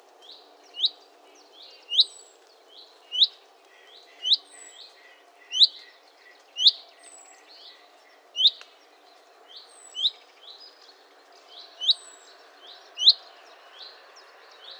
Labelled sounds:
Common Chaffinch (Fringilla coelebs)
- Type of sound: call
- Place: Parking - National Nature Reserve Beauguillot (near Sainte-Marie-du-Mont), Manche, Normandy, France
- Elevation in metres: 0
- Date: 2024-03-06 09:33